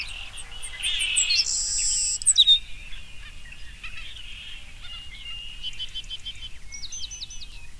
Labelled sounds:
Savannah Sparrow (Passerculus sandwichensis)
- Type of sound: song
- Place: Almoloya marshes, México, Mexico
- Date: 2003-04-18 12:30
- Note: ID certainty 100%. (Archiv. tape 169 side A track 43 seq. A)